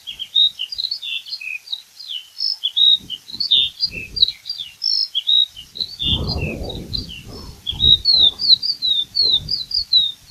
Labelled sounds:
Eurasian Skylark (Alauda arvensis)
- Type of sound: song